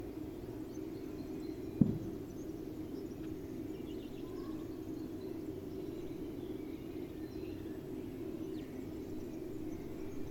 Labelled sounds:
European Serin (Serinus serinus)
- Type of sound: song
- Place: Berlin, Berlin, Germany
- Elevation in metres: 60
- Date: 2021-04-10 14:50
- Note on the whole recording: Not modified recording that was put together form three items recorded during afternoon